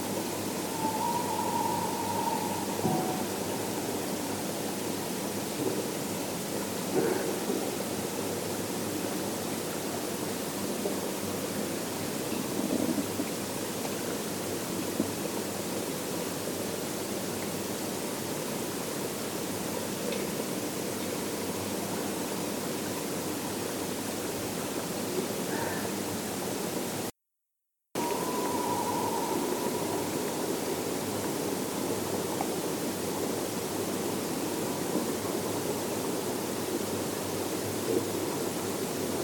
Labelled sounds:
Tawny Owl (Strix aluco)
- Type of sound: song